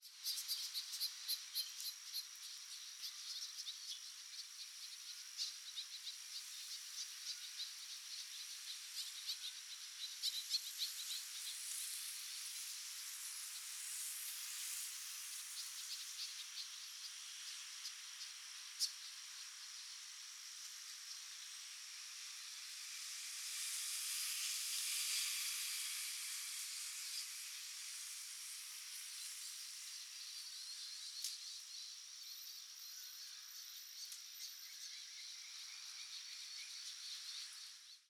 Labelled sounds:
Ashy Woodswallow (Artamus fuscus)
- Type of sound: call
- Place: Tambon Don Kaeo, Amphoe Mae Rim, Chang Wat Chiang Mai, Thailand
- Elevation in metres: 320
- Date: 2022-04-12 06:00